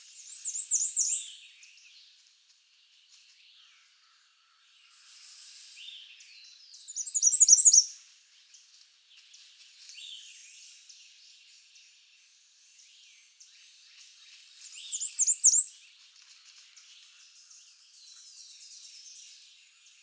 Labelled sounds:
American Redstart (Setophaga ruticilla)
- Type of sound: song